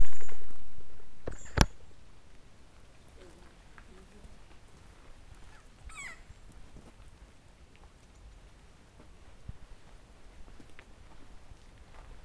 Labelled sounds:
Powerful Woodpecker (Campephilus pollens)
- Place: Bello, Antioquia, Colombia
- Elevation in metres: 3100
- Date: 2024-02-07 10:30